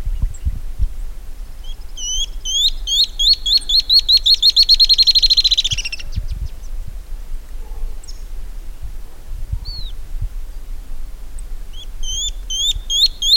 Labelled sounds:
Vilcabamba Thistletail (Asthenes vilcabambae)
- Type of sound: song